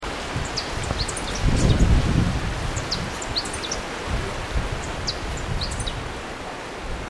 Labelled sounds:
White-vented Euphonia (Euphonia minuta)
- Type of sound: song
- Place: Altos del Maria, Panama
- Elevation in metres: 1000
- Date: 2009-02-26 13:00
- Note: Wind noise in background